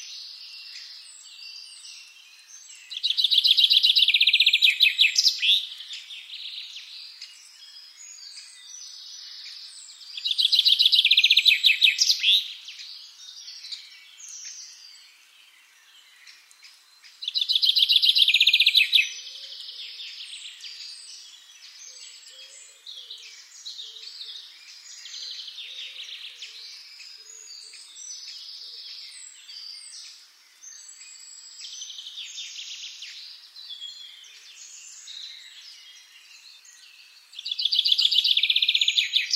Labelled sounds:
Common Chaffinch (Fringilla coelebs)
- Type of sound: song